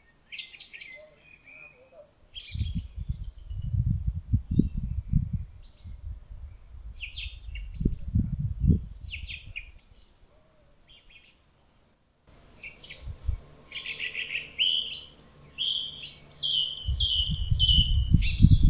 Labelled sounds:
Song Thrush (Turdus philomelos)
- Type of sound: bird